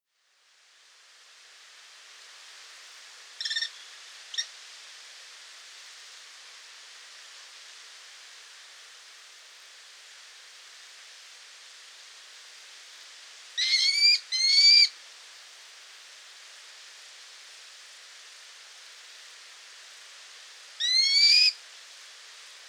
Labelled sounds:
Red-footed Falcon (Falco vespertinus)
- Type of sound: begging call, call
- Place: Tiszafüred, Tiszafüred District, Jász-Nagykun-Szolnok, Hungary
- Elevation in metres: 90
- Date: 2021-07-05 10:06